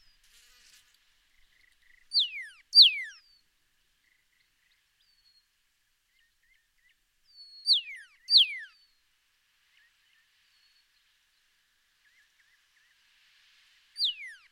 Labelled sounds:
Pyrrhuloxia (Cardinalis sinuatus)
- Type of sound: song